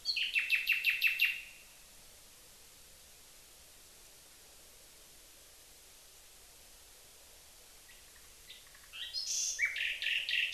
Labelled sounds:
Common Nightingale (Luscinia megarhynchos)
- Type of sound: song